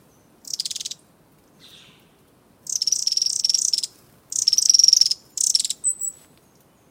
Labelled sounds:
Thorn-tailed Rayadito (Aphrastura spinicauda)
- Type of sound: call, song
- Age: adult
- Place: Puerto Montt, Llanquihue Province, Los Lagos, Chile
- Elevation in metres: 460
- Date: 2019-02-13 12:00